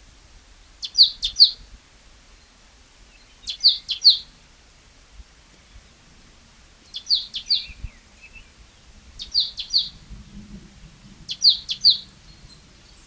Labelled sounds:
Great Tit (Parus major)
- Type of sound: subsong